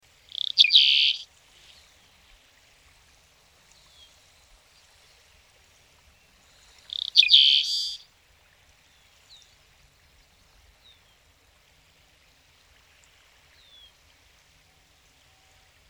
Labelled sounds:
Seaside Sparrow (Ammospiza maritima)
- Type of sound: song
- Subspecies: maritimus
- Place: Barn Island Wildlife Management Area, New London Co., Connecticut, United States
- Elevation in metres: 0
- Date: 2010-05-08 10:30